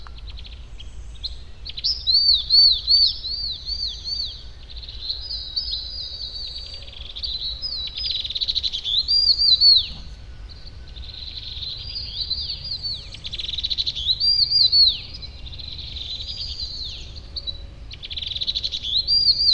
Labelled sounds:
Vinous-throated Parrotbill (Sinosuthora webbiana)
- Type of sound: song
- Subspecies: suffusa
- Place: Dongzhai Nature Reserve, Henan Province, China
- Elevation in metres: 180
- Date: 2017-04-30 06:00